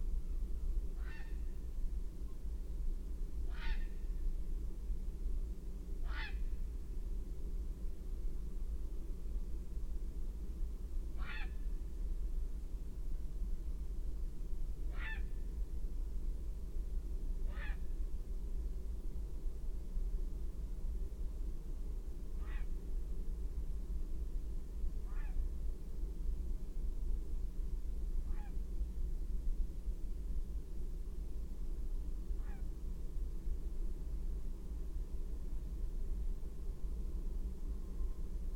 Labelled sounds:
Grey Heron (Ardea cinerea)
- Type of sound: nocturnal flight call